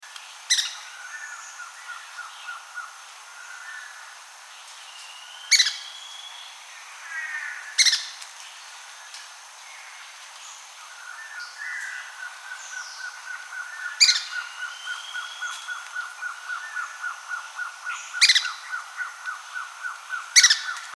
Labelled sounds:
Stub-tailed Spadebill (Platyrinchus cancrominus)
- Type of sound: call
- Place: Santa Rosa National Park, Costa Rica
- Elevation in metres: 300
- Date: 2006-04-14 07:00